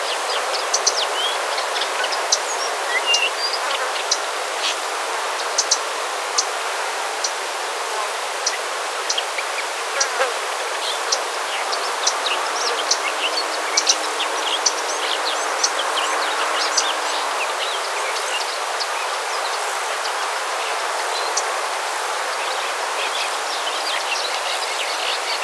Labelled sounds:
African Reed Warbler (Acrocephalus baeticatus)
- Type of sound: song
- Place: Maquassi Hills Local Municipality, Southern DC, North West, South Africa
- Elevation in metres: 1300
- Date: 2020-03-22 09:00
- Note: This is a very noisy recording. I hear a Warbler singing softly, quite some distance from where I made recording. I feel it could be Marsh Warbler?